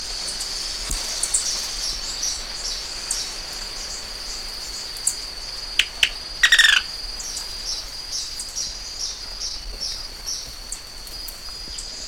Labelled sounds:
Ruddy Tody-Flycatcher (Poecilotriccus russatus)
- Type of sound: song
- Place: Upper escalera, Bolivar, Venezuela
- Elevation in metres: 1000
- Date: 1994-10-22 06:30
- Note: ID certainty 100%. (Archiv. tape 13 side B track 31 seq. B)